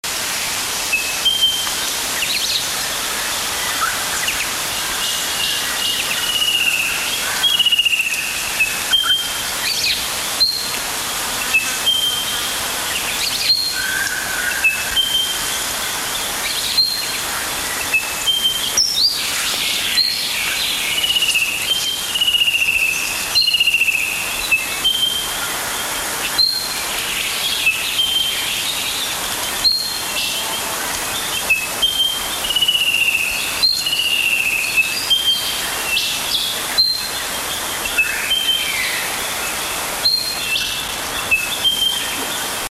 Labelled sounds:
Spotted Pardalote (Pardalotus punctatus)
- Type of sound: song
- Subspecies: punctatus
- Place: Wollemi National Park (near Nullo Mountain), New South Wales, Australia
- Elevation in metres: 650
- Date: 1988-10-22 08:30